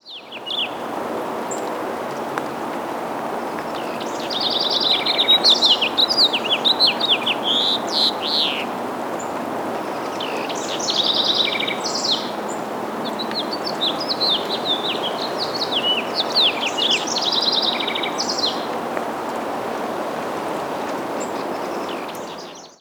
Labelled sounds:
Pacific-slope Flycatcher (Empidonax difficilis)
- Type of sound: call
- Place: Calliope Corner (Hoyer residence), United States
- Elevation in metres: 120
- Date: 2020-05-14 07:00